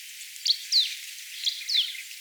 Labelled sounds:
Singing Cisticola (Cisticola cantans)